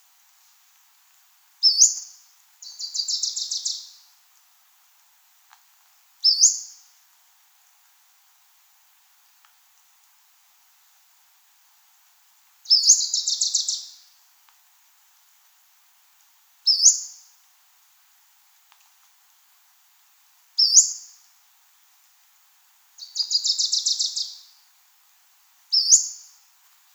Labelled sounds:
Pacific-slope Flycatcher (Empidonax difficilis)
- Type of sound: call
- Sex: male
- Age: adult
- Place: Myrtle Point, Coos County, Oregon, United States
- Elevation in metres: 190
- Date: 2021-05-07 14:15